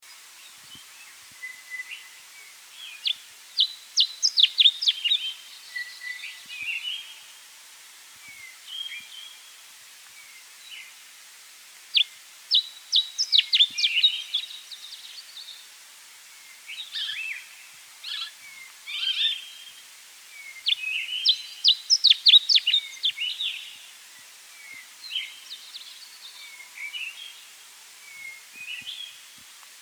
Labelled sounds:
Cape Bunting (Emberiza capensis)
- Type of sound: song
- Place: Clanwilliam, Cederberg, Western Cape, South Africa
- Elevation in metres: 800
- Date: 2017-07-01 06:30
- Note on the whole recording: Singing from the side of a deep gorge. A little bit of echo because of the rock walls